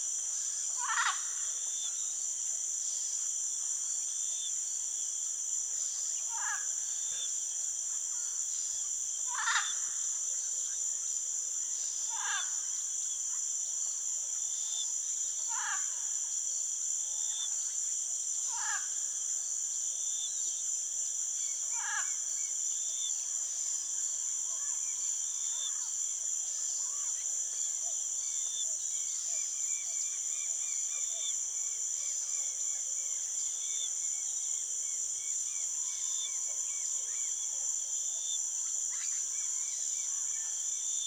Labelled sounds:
Yellow-headed Amazon (Amazona oratrix)